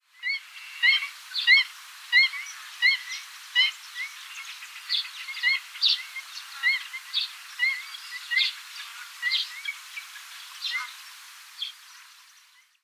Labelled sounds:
Black-winged Stilt (Himantopus himantopus)
- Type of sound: flight call
- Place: City of Matlosana (near Klerksdorp), Southern DC, North West, South Africa
- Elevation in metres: 1300
- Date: 2019-11-16 17:00
- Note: Flying overhead and away